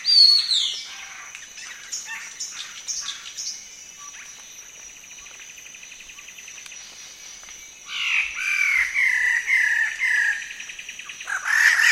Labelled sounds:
Standardwing (Semioptera wallacii)